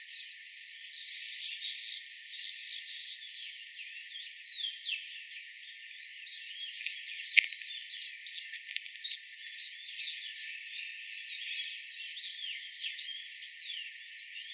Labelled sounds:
Common Swift (Apus apus)
- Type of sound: flight call